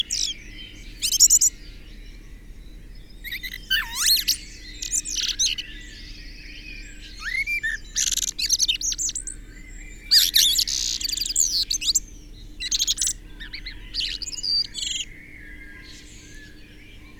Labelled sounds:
Common Blackbird (Turdus merula)
- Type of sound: call, song
- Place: Ryedale District (near Helperthorpe), North Yorkshire, England, United Kingdom
- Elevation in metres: 80
- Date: 2011-04-08 05:40